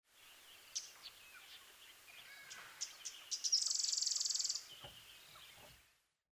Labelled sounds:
White-bellied Sunbird (Cinnyris talatala)
- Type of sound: song
- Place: Mpala Safari Lodge, South Africa
- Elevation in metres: 360
- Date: 2018-11-12 07:29